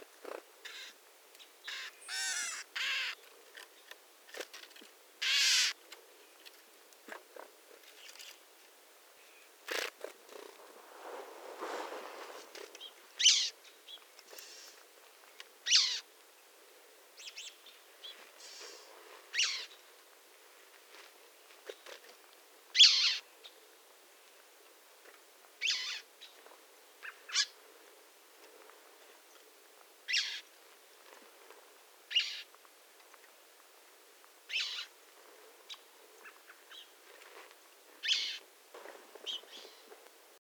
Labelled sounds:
Black-capped Gnatcatcher (Polioptila nigriceps)
- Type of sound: call